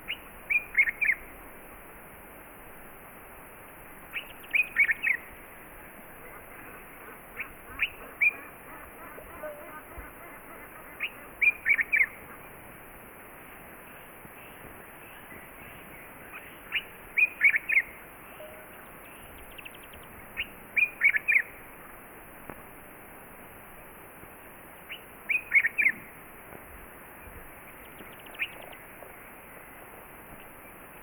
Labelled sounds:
Dark-capped Bulbul (Pycnonotus tricolor)